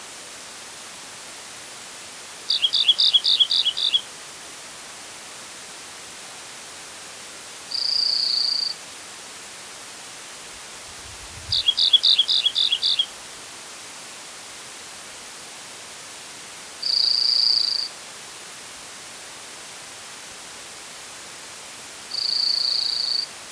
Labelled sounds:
Rock Wren (Salpinctes obsoletus)
- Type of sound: song
- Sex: male
- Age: adult
- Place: Owen's Gorge, Mono County, California, United States
- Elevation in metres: 2000
- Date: 2021-05-18 11:00